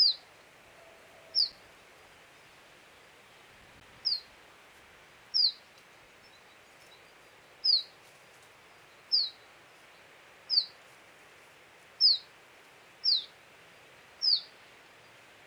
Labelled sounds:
Iberian Chiffchaff (Phylloscopus ibericus)
- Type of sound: call